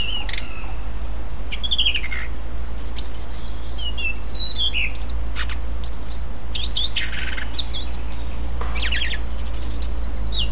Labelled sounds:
White-bellied Blue Robin (Sholicola albiventris)
- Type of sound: song